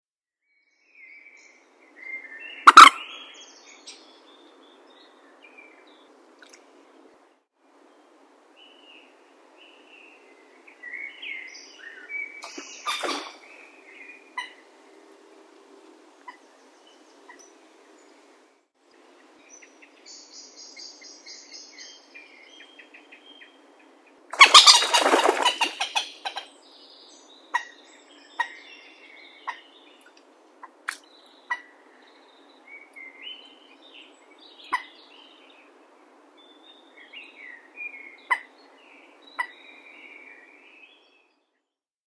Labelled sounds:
Common Moorhen (Gallinula chloropus)
- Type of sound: alarm call, call
- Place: Haagse Bos W, Den Haag, ZH, Netherlands
- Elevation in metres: 0
- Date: 2013-06-19 21:35